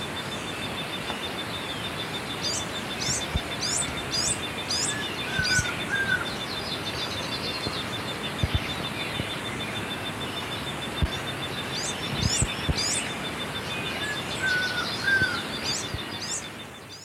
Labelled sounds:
Rufous-chested Tanager (Thlypopsis ornata)
- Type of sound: dawn song